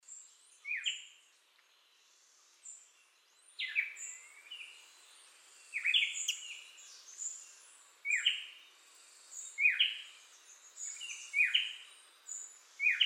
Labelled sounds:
Grey-breasted Wood Wren (Henicorhina leucophrys)
- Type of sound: call
- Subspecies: capitalis
- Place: Campamento El Triunfo, Chiapas, Mexico
- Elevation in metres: 1900
- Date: 2015-03-26 06:14
- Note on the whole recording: like a song phrase being used as a call